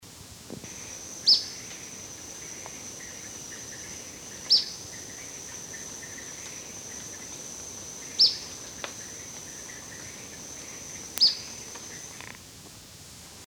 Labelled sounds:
Ornate Flycatcher (Myiotriccus ornatus)
- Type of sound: call
- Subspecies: stellatus
- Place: Esmeraldas: El Placer, Ecuador
- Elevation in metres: 670
- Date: 1983-10-26